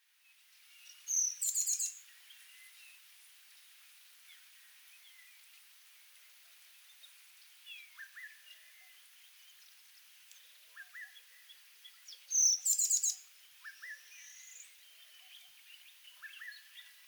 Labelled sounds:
Swamp Flycatcher (Muscicapa aquatica)
- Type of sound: song
- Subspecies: aquatica
- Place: Wassadou, Tambacounda, Senegal
- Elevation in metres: 10
- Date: 2018-06-17 08:30